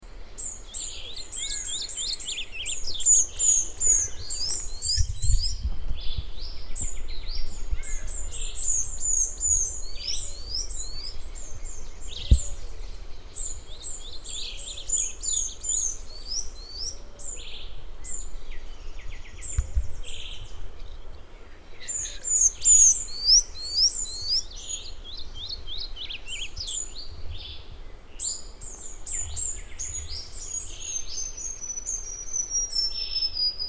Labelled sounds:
Chestnut-headed Tanager (Thlypopsis pyrrhocoma)
- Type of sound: song
- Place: Forestal Belga (Cruce Caballero), San Pedro, Misiones, Argentina
- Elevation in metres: 420
- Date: 2019-10-11 10:00